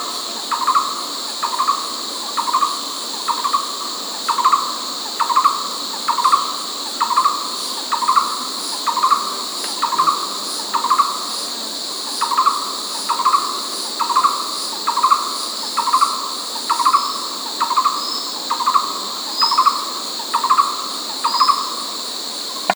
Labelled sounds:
Indochinese Barbet (Psilopogon annamensis)
- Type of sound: song